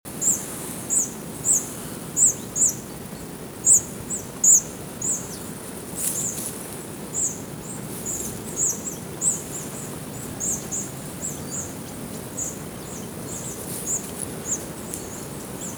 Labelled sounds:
Long-tailed Tit (Aegithalos caudatus)
- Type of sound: call
- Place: Bratislava, Bratislava IV, Bratislava Region, Slovakia
- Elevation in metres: 140
- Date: 2022-01-11 11:20
- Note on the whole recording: Normalized, high-passed Alluvial forest and bushes, windy weather